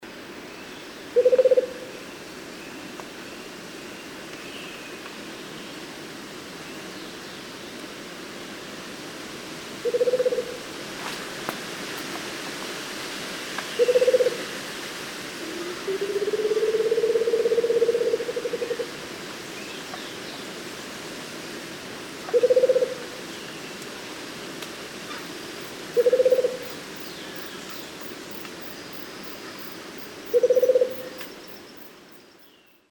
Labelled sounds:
Rufous-capped Motmot (Baryphthengus ruficapillus)
- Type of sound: song
- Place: Parque do Zizo, Sao Paulo state, Brazil
- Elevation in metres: 650
- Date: 2006-11-05 16:25
- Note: Edge of humid forest. Two birds, perched in the understorey, singing during the afternoon